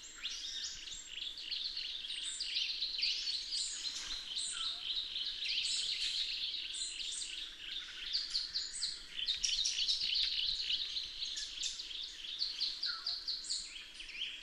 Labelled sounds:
Buff-spotted Woodpecker (Pardipicus nivosus)
- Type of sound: call